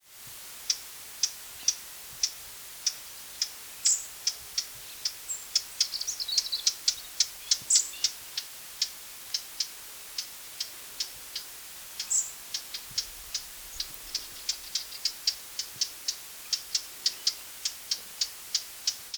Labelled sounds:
Eurasian Blackcap (Sylvia atricapilla)
- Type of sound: call
- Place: Tanoeiro, Castro Marim, Faro, Portugal
- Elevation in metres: 80
- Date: 2019-10-26 18:10